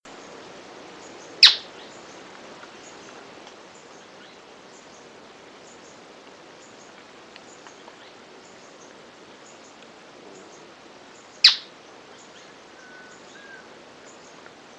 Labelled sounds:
Ash-colored Tapaculo (Myornis senilis)
- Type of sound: call
- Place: Reserva Geobotánico Pululahua, Pichincha, Ecuador
- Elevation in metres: 1900
- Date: 2012-02-25 8:40
- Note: In bamboo dominated understory. Came in to playback of this cut